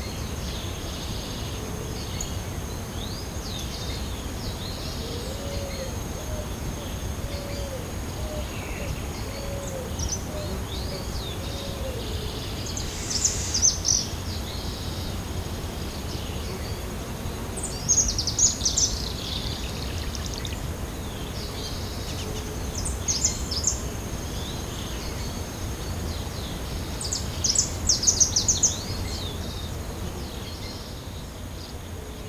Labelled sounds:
Saffron Finch (Sicalis flaveola)
- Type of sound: song